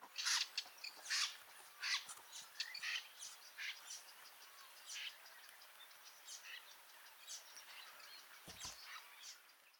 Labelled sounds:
Common Snipe (Gallinago gallinago)
- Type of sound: flight call
- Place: Djoudj NP (Gainthe et Khar), Saint-Louis, Senegal
- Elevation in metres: 5
- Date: 2016-11-17 10:30